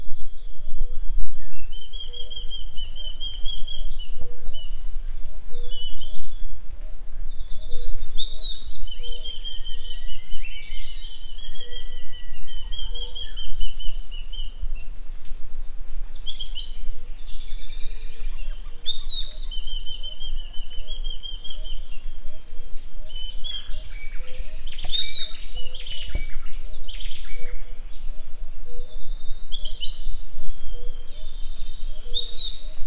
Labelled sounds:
Piratic Flycatcher (Legatus leucophaius)
- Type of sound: song
- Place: Camino de Peñas Blancas, Torti, Panama
- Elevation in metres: 200
- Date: 2019-02-08 07:37